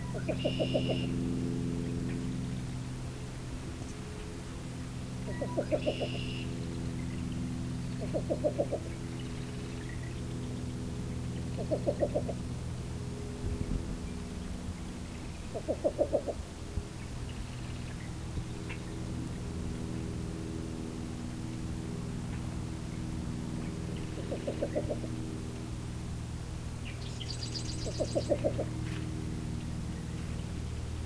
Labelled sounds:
Least Bittern (Ixobrychus exilis)
- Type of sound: song
- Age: adult
- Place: Severn (near Waubaushene), Simcoe County, Ontario, Canada
- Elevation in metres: 180
- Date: 2020-06-08 09:00
- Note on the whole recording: First heard faintly responding to playback for a marsh monitoring project. After the station was completed I paddled towards the bird, still calling and got fairly close to make this recording. It stopped calling and perched very close to my canoe where I was a able to take some good photos